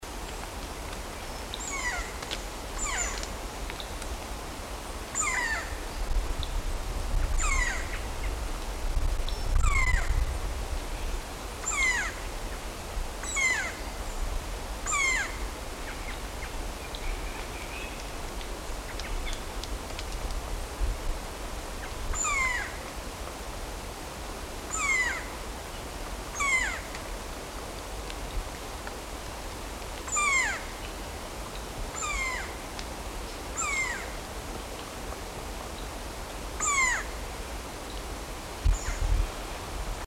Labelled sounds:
Powerful Woodpecker (Campephilus pollens)
- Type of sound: call
- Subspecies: pollens
- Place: Finca La Selva (Quebrada San Jose), sobre Toche, Cajamarca, Tolima, Colombia
- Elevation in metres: 2600
- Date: 1998-07-18 15:30